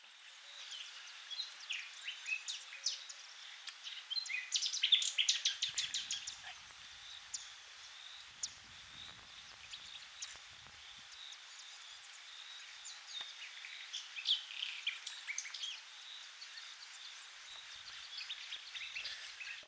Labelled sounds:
Common Nightingale (Luscinia megarhynchos)
- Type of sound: song
- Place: Wassadou, Tambacounda, Senegal
- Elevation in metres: 10
- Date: 2018-02-24 08:45